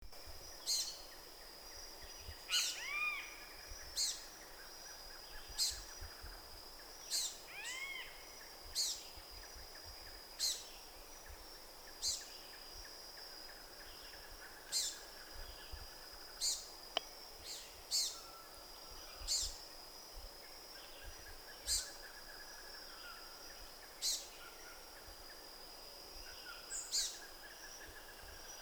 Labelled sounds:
Red-legged Honeycreeper (Cyanerpes cyaneus)
- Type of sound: song
- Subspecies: holti
- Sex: female, male
- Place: Porto Seguro, Bahia, Brazil
- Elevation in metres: 80
- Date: 2013-10-16 07:00
- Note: FCF01046 - Fonoteca Casa da Floresta